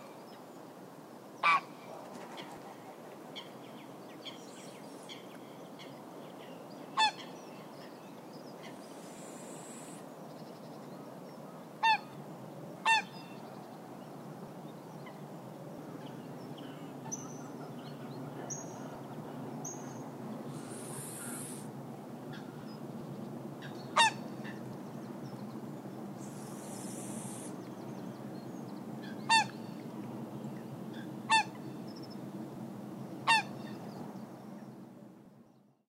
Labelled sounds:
Greylag Goose (Anser anser)
- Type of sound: call